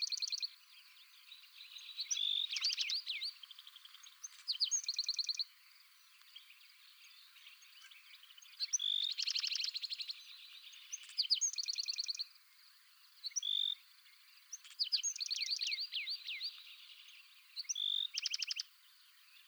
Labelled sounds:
Black-throated Sparrow (Amphispiza bilineata)
- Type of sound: song